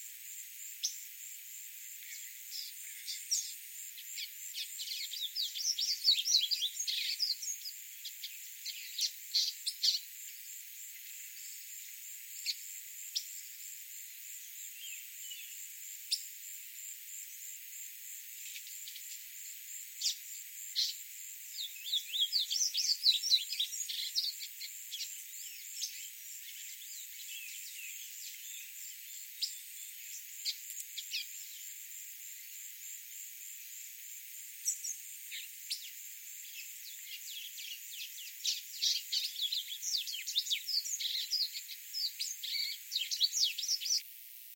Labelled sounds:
Yellow-bellied Seedeater (Sporophila nigricollis)
- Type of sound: song